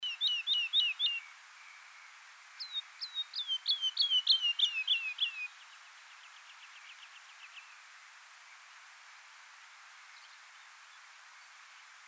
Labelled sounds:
Woodlark (Lullula arborea)
- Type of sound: display flight
- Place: Thursley Common NNR, United Kingdom
- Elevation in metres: 100
- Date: 2021-03-29 10:02